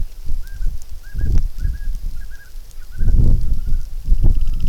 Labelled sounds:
White-eared Puffbird (Nystalus chacuru)
- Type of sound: song
- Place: Parque Nacional Serra da Canastra, São Roque de Minas, MG, Brazil
- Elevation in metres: 1100
- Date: 2016-11-23 18:00